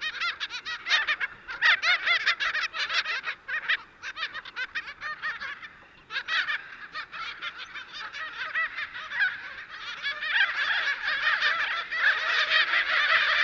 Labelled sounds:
Maroon-fronted Parrot (Rhynchopsitta terrisi)
- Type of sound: call